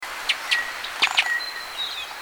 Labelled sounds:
Whyte's Double-collared Sunbird (Cinnyris whytei)
- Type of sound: call
- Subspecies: whytei
- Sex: male
- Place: Camp-ranger post near border, Nyika NP, Zambia
- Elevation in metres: 2200
- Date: 2015-12-02 06:46
- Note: Same bird as XC364740